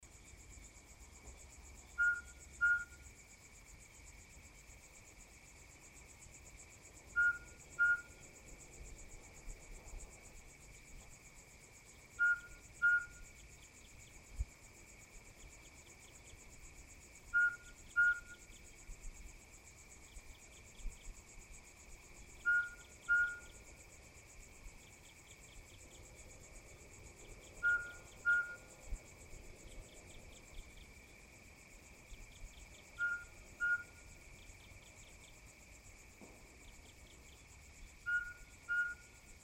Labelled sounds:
Mountain Scops Owl (Otus spilocephalus)
- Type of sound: call, song
- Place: sattal uttrakhand, India
- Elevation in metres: 1300
- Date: 2017-10-30 19:06